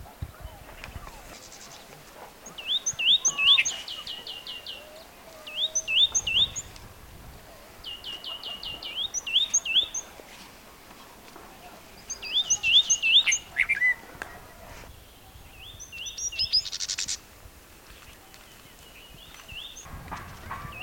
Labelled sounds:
White-naped Tit (Machlolophus nuchalis)